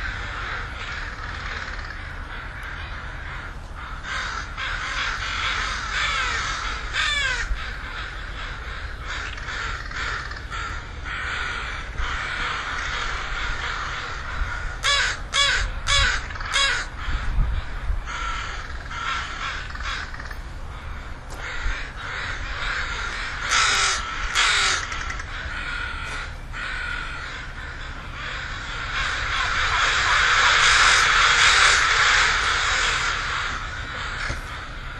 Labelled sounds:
American Crow (Corvus brachyrhynchos)
- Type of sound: call